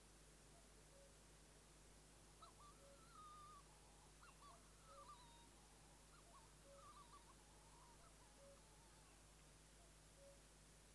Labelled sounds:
Manx Shearwater (Puffinus puffinus)
- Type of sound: nocturnal flight call
- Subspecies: puffinus
- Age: adult
- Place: Rùm, Highland Council, Scotland, United Kingdom
- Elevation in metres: 10
- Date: 2021-04-26 01:06